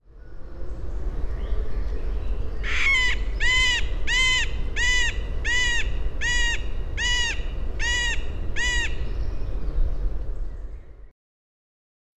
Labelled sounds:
Middle Spotted Woodpecker (Dendrocoptes medius)
- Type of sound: song
- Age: adult
- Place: Le Havre, Seine-Maritime, Normandie, France
- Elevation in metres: 80
- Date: 2021-05-01 15:00